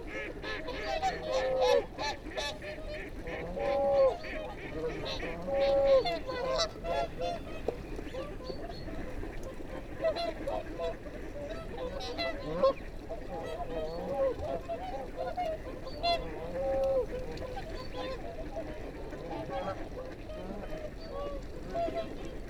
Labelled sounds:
Whooper Swan (Cygnus cygnus)
- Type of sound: call